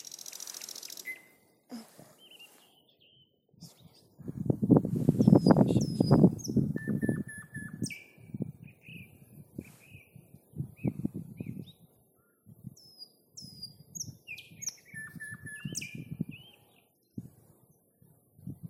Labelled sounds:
Thrush Nightingale (Luscinia luscinia)
- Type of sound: song